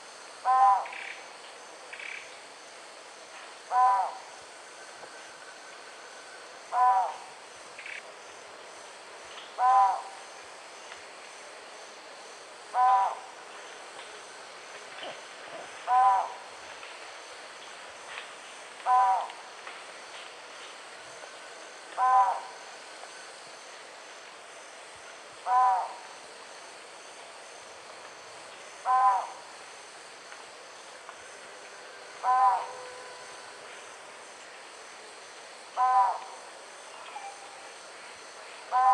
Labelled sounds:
Broad-billed Motmot (Electron platyrhynchum)